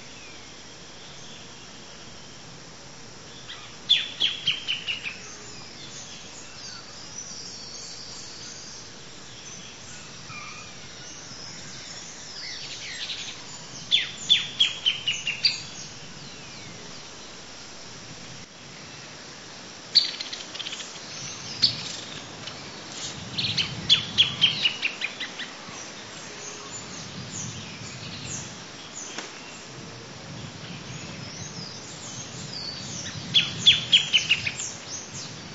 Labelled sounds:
Greater Thornbird (Phacellodomus ruber)